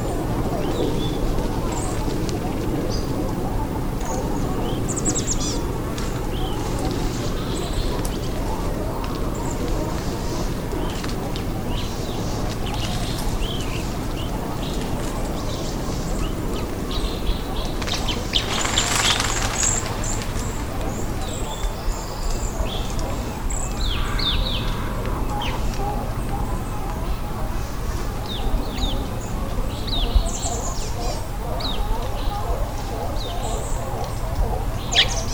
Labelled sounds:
Evening Grosbeak (Hesperiphona vespertina)
- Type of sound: call
- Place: Rocky Point Bird Observatory, Metchosin, Vancouver Island, BC, Canada
- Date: 2012-08-16 10:07
- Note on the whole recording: calls from 4 birds as they took flight. Recorded on a Marantz PMD661 recorder using a Sennheiser ME66 microphone